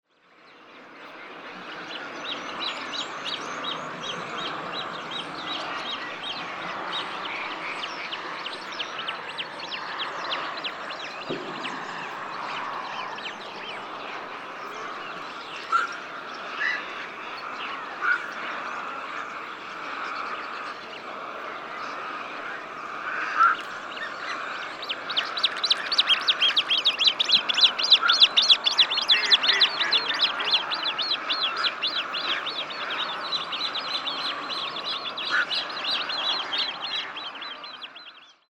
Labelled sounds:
Great Crested Grebe (Podiceps cristatus)
- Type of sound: call
- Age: juvenile
- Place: Sèquia_Delta de l'Ebre, Catalunya, Spain
- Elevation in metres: 0
- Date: 2016-09-15 19:00
- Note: two chickens swimming with an adult. Background very noisy, road and a big roosting with Egretta alba, Egretta garzetta, Nycticorax nycticorax